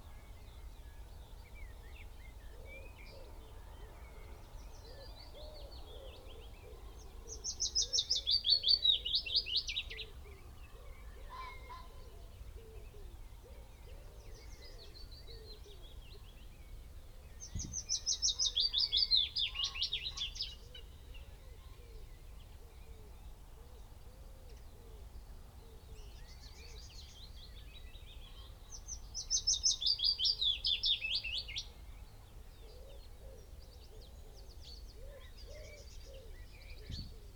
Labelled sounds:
Willow Warbler (Phylloscopus trochilus)
- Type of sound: song